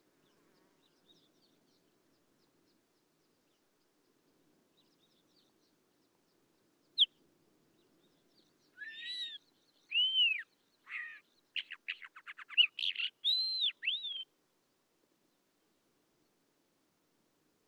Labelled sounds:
Isabelline Wheatear (Oenanthe isabellina)